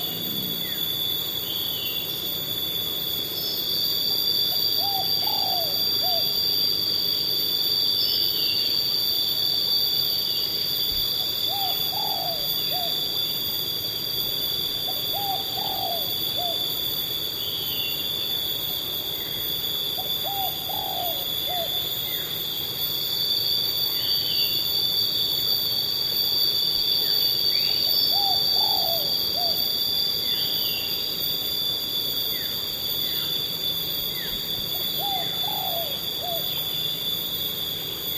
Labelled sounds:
Spotted Dove (Spilopelia chinensis)
- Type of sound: song